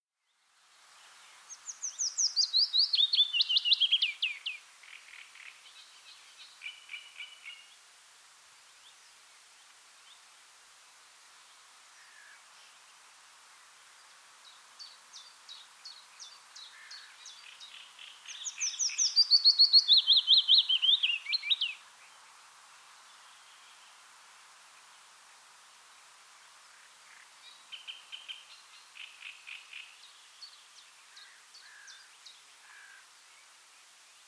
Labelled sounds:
Willow Warbler (Phylloscopus trochilus)
- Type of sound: song
- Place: Lüchow-Dannenberg (near Höhbeck), Niedersachsen, Germany
- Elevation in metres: 10
- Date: 2016-05-04 19:24